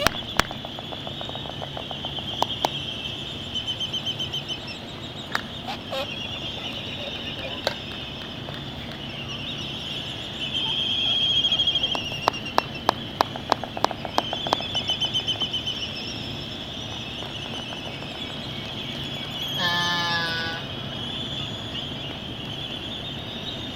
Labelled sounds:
Laysan Albatross (Phoebastria immutabilis)